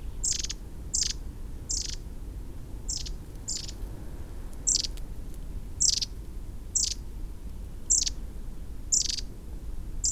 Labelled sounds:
Long-tailed Tit (Aegithalos caudatus)
- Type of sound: call